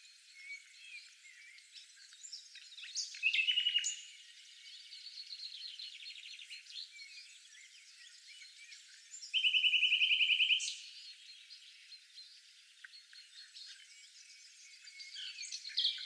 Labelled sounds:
Common Nightingale (Luscinia megarhynchos)
- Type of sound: song